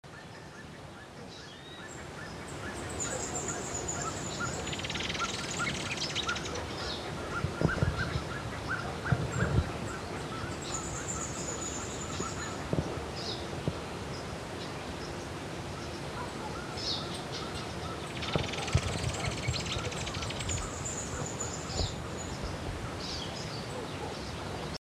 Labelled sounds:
Superciliaried Hemispingus (Thlypopsis superciliaris)
- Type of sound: song
- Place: Fusagasuga, Vereda San Miguel, cerca al nacimiento del rio Chocho, Colombia
- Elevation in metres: 2510
- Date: 2006-12-12 09:10